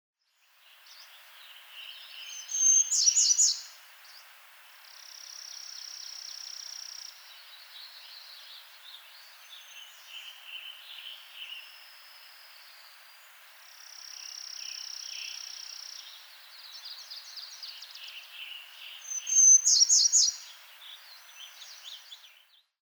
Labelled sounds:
Townsend's Warbler (Setophaga townsendi)
- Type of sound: song
- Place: Libby Dam area, Libby, Montana, United States
- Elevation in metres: 1000
- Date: 2011-06-04 08:23